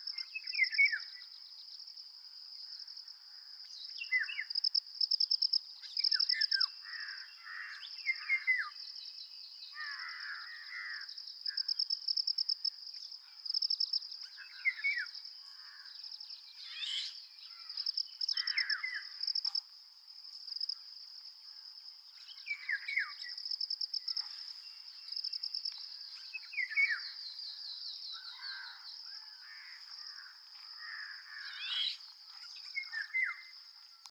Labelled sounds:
Indian Golden Oriole (Oriolus kundoo)
- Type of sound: call